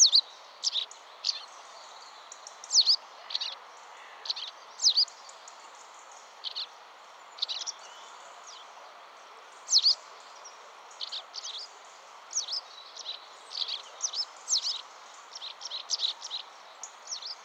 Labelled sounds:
White Wagtail (Motacilla alba)